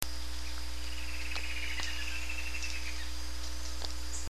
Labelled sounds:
Black-capped Antwren (Herpsilochmus atricapillus)
- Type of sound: song
- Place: RPPN Serra do Contente, Gravatá, Pernambuco, Brazil
- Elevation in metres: 720
- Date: 2009-09-15 10:00